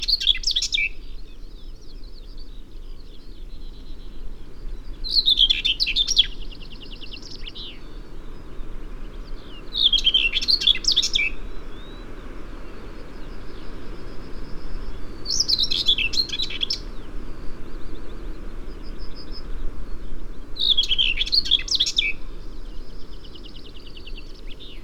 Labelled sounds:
Common Whitethroat (Curruca communis)
- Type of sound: call
- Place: Ryedale District (near Helperthorpe), North Yorkshire, England, United Kingdom
- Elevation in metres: 80
- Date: 2008-06-01 05:30